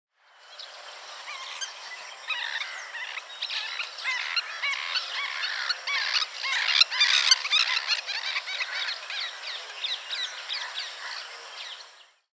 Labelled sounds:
River Tern (Sterna aurantia)
- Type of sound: call
- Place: Ranganathittu Bird Sanctuary, Mysore, Mandya County, Karnataka, India
- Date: 2017-04-19 17:30
- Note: Interaction calls of a few birds on a small exposed rocky island